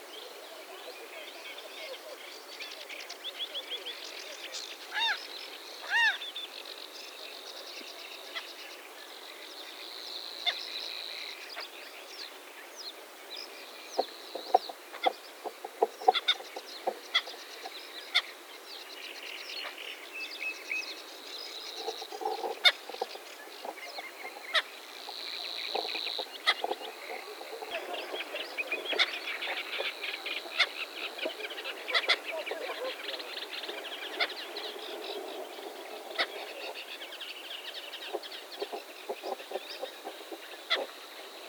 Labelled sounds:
Black-headed Gull (Chroicocephalus ridibundus)